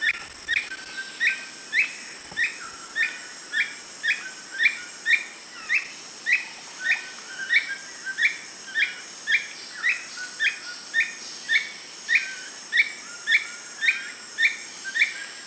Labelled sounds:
Cinereous Antshrike (Thamnomanes caesius)
- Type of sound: call